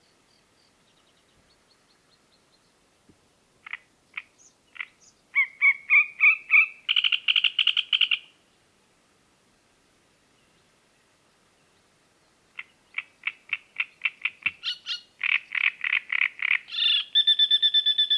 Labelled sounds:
Great Reed Warbler (Acrocephalus arundinaceus)
- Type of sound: song